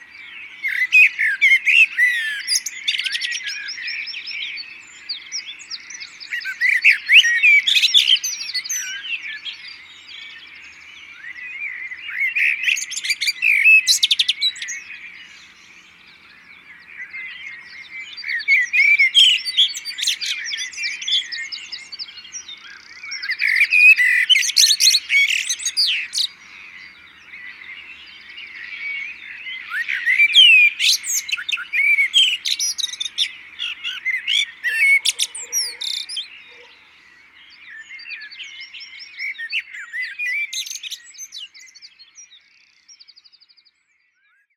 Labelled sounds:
Common Blackbird (Turdus merula)
- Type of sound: song